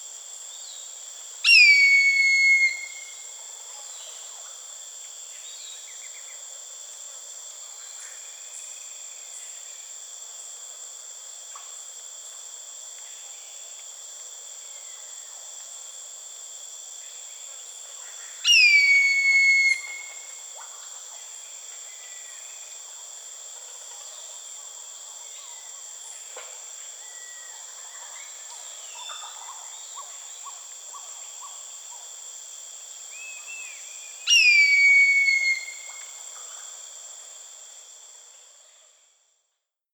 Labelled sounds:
Slate-colored Hawk (Buteogallus schistaceus)
- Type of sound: call
- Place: Reserva Natural Palmarí, Rio Javarí, AM, Brazil
- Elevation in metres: 80
- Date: 2018-10-21 09:30